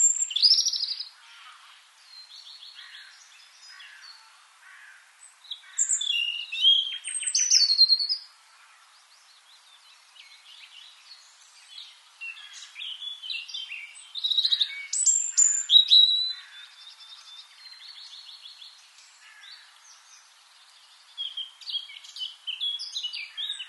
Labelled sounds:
European Robin (Erithacus rubecula)
- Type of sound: song